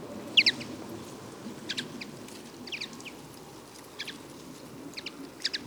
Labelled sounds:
Common Linnet (Linaria cannabina)
- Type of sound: flight call
- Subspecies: cannabina
- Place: Eisfeld, Thüringen, Germany
- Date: 2010-10-26